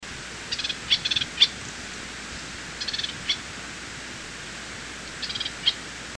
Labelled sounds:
Rufous-capped Spinetail (Synallaxis ruficapilla)
- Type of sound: song
- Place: São Roque, São Paulo, Brazil
- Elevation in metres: 900
- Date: 2007-08-25 16:00